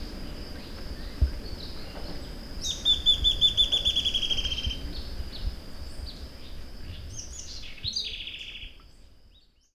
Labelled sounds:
Duida Woodcreeper (Lepidocolaptes duidae)
- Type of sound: song
- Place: Maycu NR, Zamora Chinchipe, Ecuador
- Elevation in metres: 1000
- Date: 2022-02-19 08:30